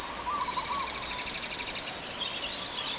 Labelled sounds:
Sunda Pygmy Woodpecker (Yungipicus moluccensis)
- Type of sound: call
- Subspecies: moluccensis
- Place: Sumatra, Kabupaten Pelalawan, Riau, Indonesia
- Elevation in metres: 10
- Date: 2019-06-06 08:30
- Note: HPF -6dB applied